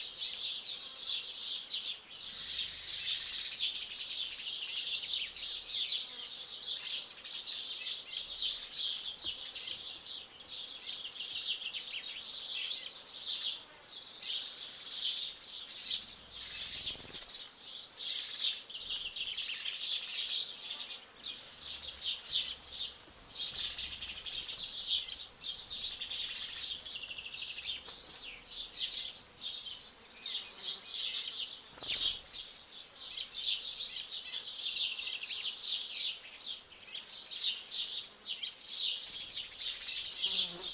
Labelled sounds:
House Sparrow (Passer domesticus)